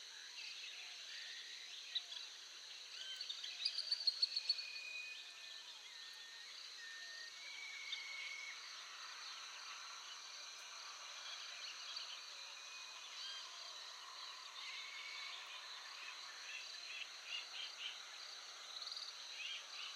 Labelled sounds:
Roadside Hawk (Rupornis magnirostris)
- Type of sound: call